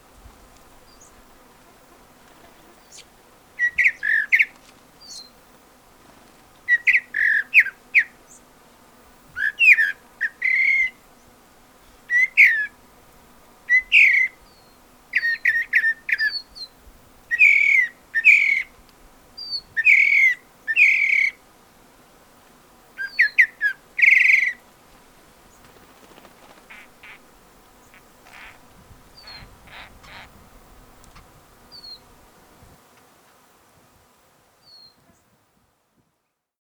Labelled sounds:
Tropical Mockingbird (Mimus gilvus)
- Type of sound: song